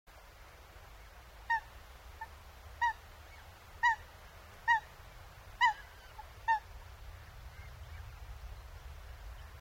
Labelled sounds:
Eurasian Coot (Fulica atra)
- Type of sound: call
- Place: doñana visitable, sevilla, andalucía, Spain
- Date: 2017-04-07